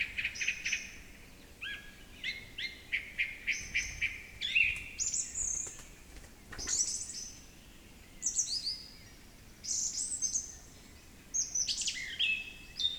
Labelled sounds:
Song Thrush (Turdus philomelos)
- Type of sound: song